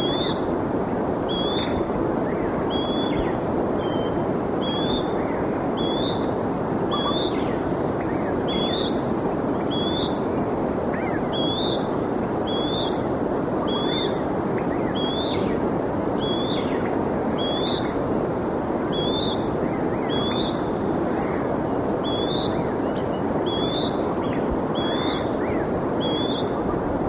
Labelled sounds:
Western Wood Pewee (Contopus sordidulus)
- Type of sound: Agitated calls